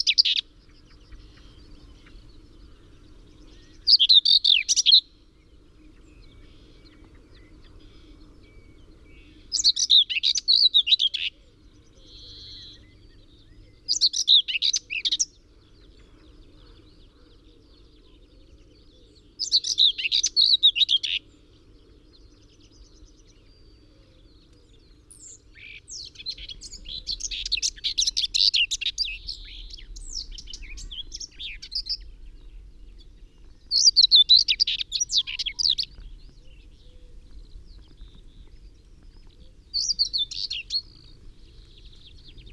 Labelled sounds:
Common Whitethroat (Curruca communis)
- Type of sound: song